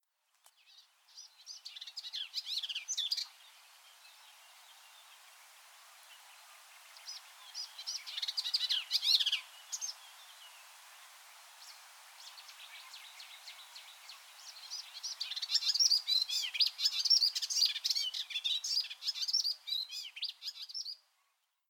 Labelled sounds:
Melodious Warbler (Hippolais polyglotta)
- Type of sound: song
- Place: Rosolina, Provincia di Rovigo, Veneto, Italy
- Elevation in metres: 0
- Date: 2017-05-27 06:00
- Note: - recording was little modified with audacity: noise reduction, normalized, highpass filter - Dune coastal environment - singing posture on top of a Salix sp